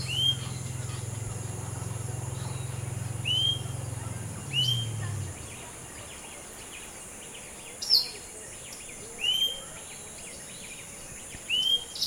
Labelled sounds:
Thick-billed Euphonia (Euphonia laniirostris)
- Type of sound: call
- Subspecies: crassirostris
- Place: Anapoima, Cundinamarca, Colombia
- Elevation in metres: 550
- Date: 2019-01-05 10:29
- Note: Recorded in the lake of Mesa de Yeguas Country Club